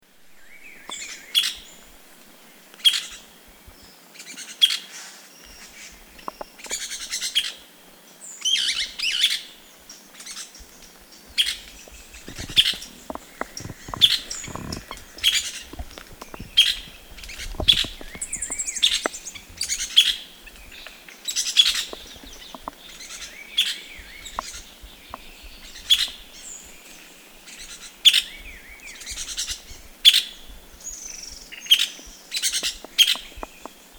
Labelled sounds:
White-spotted Woodpecker (Veniliornis spilogaster)
- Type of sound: call, flight call
- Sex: female, male
- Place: Monte Alegre, Telêmaco Borba, Paraná, Brazil
- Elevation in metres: 850
- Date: 2012-03-28 07:00
- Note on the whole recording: FNJV 29480 - Casa da Floresta